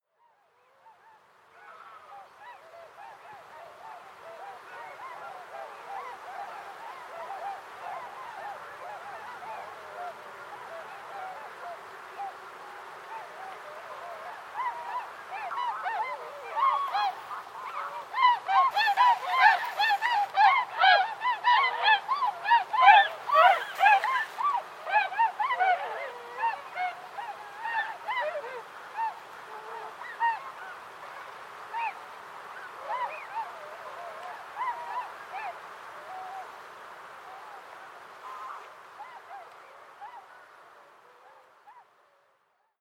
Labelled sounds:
Tundra Swan (Cygnus columbianus)
- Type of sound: flight call
- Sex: female, male
- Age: adult, juvenile
- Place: Meinerswijk, Arnhem, Netherlands
- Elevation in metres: 0
- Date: 2013-03-03 09:00
- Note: 78 birds flying over